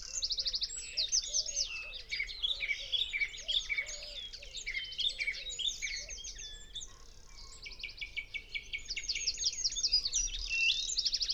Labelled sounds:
Song Thrush (Turdus philomelos)
- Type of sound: song